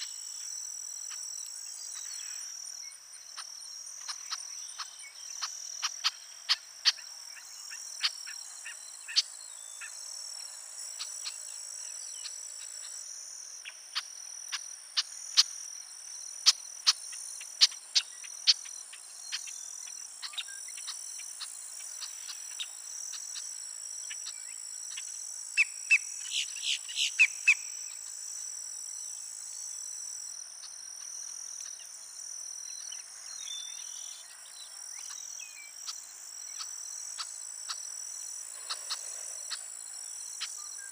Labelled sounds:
Red-winged Blackbird (Agelaius phoeniceus)
- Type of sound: flight call